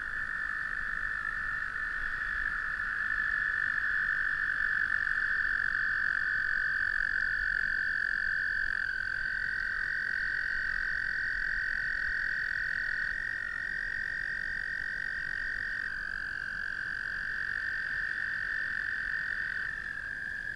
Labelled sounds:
American Toad (Anaxyrus americanus)
- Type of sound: advertisement call